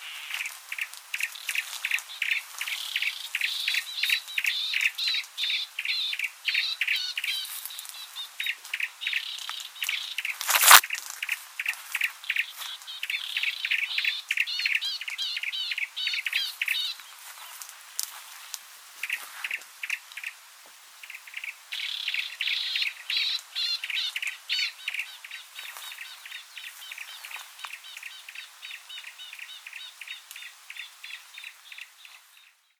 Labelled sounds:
Yellow-breasted Apalis (Apalis flavida)